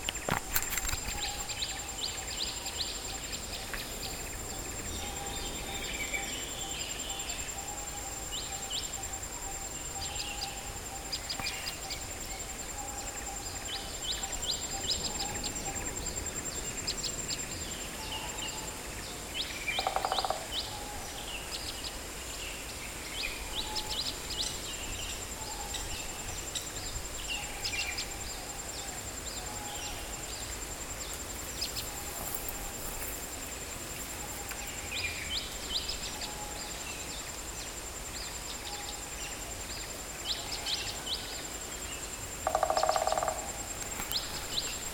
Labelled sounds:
Freckle-breasted Woodpecker (Dendrocopos analis)
- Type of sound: drumming
- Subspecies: analis
- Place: Meru Betiri National Park Java, Indonesia
- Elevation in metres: 5
- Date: 2017-09-08 08:00